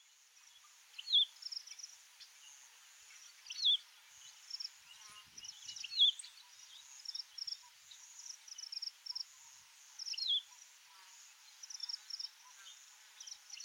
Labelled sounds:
Yellow-throated Longclaw (Macronyx croceus)
- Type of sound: call
- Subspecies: croceus
- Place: Nsele, Kinshasa, Congo (Democratic Republic)
- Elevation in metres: 280
- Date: 2016-05-28 07:30
- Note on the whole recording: Calling after it landed on top of a bush